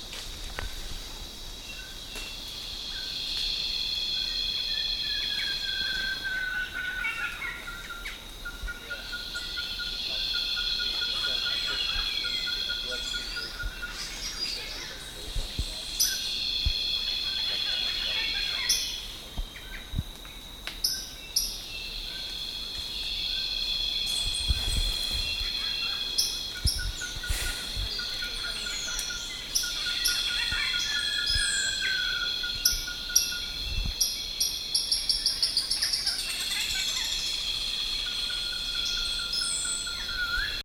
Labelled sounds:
Swamp Palm Bulbul (Thescelocichla leucopleura)
- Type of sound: song